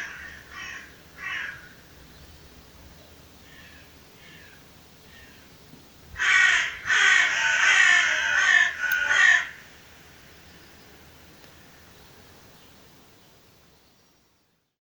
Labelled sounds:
Hooded Crow (Corvus cornix)
- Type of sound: call